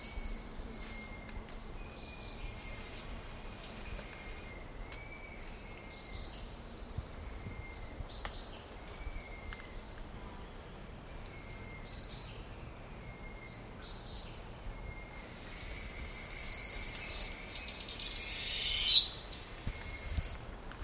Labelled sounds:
Roraiman Warbler (Myiothlypis roraimae)
- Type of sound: song
- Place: La Escalera, Bolívar, Venezuela
- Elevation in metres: 1400
- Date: 2015-02-11 09:00
- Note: Roraiman Warbler